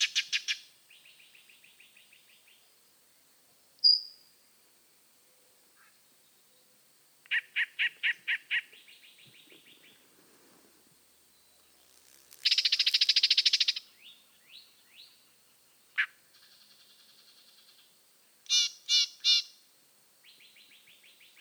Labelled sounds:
Yellow-breasted Chat (Icteria virens)
- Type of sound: song